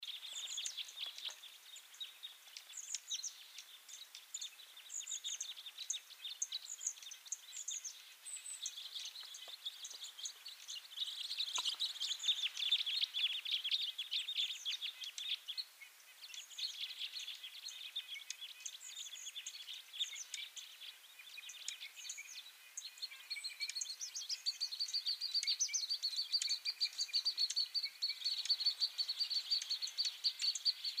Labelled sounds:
Red Crossbill (Loxia curvirostra)
- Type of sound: call, flight call
- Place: Barfoot Junction, Chiricahua Mtns, Arizona, United States
- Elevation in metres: 2400
- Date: 2018-01-14 10:07
- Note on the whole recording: Type 2 (mostly), flight and excitement (mostly) calls; Type 4, flight and some excitement (e.g., after 2:01) calls; both types of flight calls at start; 25-30 birds, at times in one flock, mostly in several flocks; may have been stirred up by pygmy-owl fuss but had been foraging in distant Douglas Firs; relatively equal mix of males and females, no juveniles; 1st recording in a series of five involving these birds